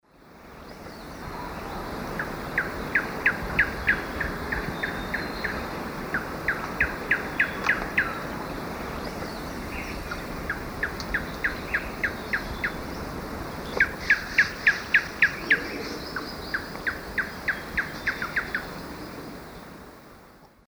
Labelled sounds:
Elegant Crescentchest (Melanopareia elegans)
- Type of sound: song
- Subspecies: elegans
- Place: Manabí: Cerro San Sebastián, Ecuador
- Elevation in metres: 475